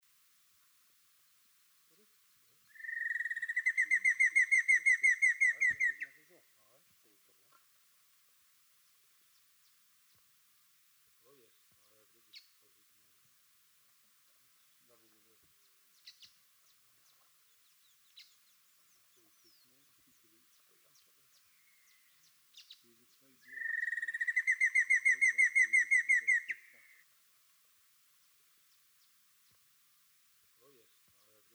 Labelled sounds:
Giant Antshrike (Batara cinerea)
- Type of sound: song
- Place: A 2 km al W de El Monolito, límite del PN Calilegua, Jujuy, Argentina
- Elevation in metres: 1700
- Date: 2016-10-18 14:00